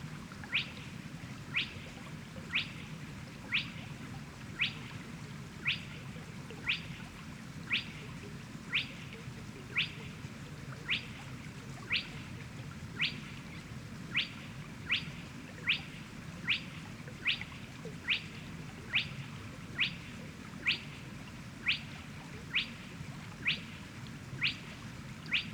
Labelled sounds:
Spotted Crake (Porzana porzana)
- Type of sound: song